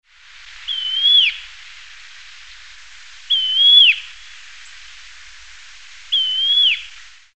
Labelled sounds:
Stripe-backed Antbird (Myrmorchilus strigilatus)
- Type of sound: song
- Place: Joaquin V Gonzalez, Salta, Argentina
- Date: 1996-08-06
- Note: male From Bird Sounds of Southern South America by Lopez-Lanus (2008)